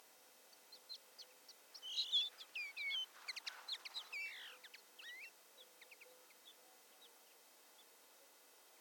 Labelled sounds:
Common Linnet (Linaria cannabina)
- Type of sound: flight call
- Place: Albussac, Corrèze, Nouvelle-Aquitaine, France
- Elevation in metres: 500
- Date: 2020-11-03 14:25